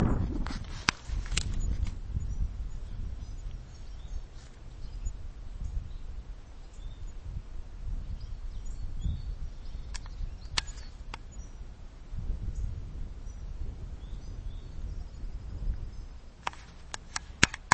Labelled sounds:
Hawfinch (Coccothraustes coccothraustes)
- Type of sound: alarm call, call, flight call
- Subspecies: coccothraustes
- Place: Gmina Kęty (near Kęty), Powiat oświęcimski, Małopolskie, Poland
- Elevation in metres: 280
- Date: 2021-03-07 13:19